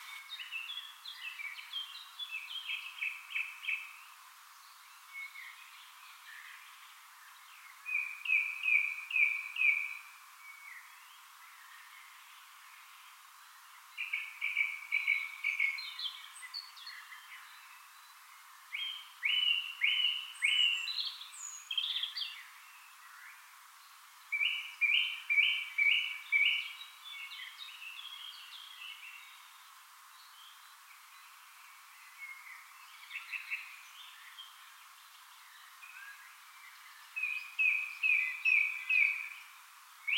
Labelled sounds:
Song Thrush (Turdus philomelos)
- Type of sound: song
- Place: Augsburg, Hugenotten Weg -7brusta.nihol, Germany
- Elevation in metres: 500
- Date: 2016-05-22 09:00